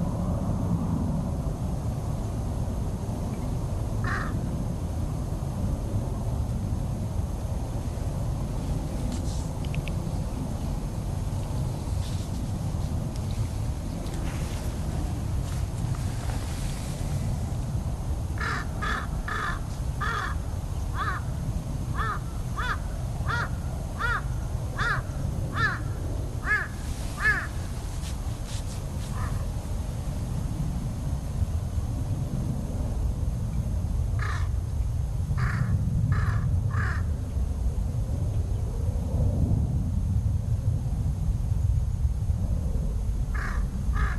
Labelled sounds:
Large-billed Crow (Corvus macrorhynchos)
- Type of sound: call